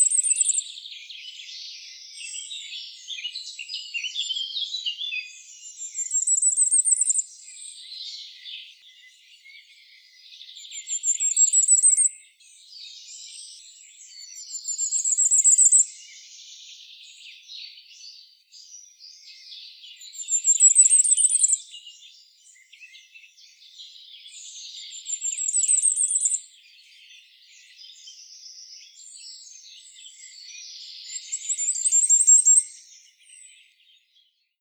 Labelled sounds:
Common Firecrest (Regulus ignicapilla)
- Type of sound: song